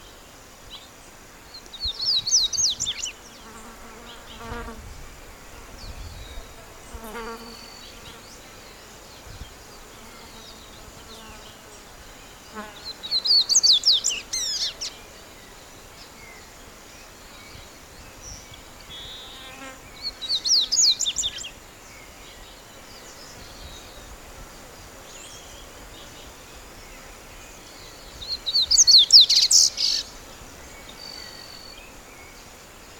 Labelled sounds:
Dubois's Seedeater (Sporophila ardesiaca)
- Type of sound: song
- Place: Boa Nova wet forest, Bahia, Brazil
- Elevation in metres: 800
- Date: 2017-11-05 10:30